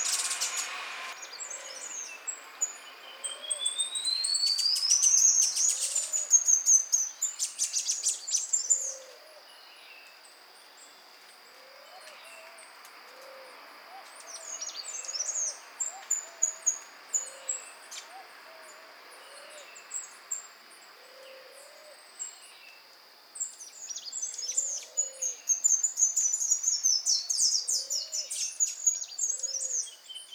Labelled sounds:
Yungas Warbler (Basileuterus punctipectus)
- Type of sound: song